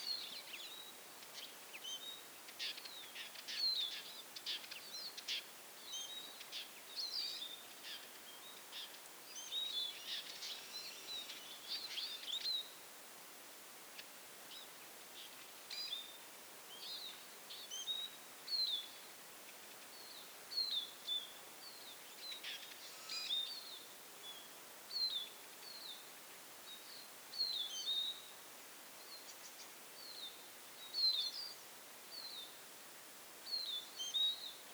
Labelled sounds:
Eurasian Siskin (Spinus spinus)